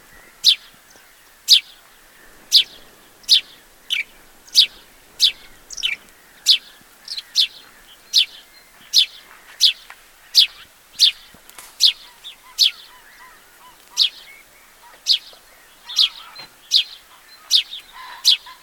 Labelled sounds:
Eurasian Tree Sparrow (Passer montanus)
- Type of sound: song
- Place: Naturum at Lake Hornborga, Sweden
- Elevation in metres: 130
- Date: 2019-05-05 11:00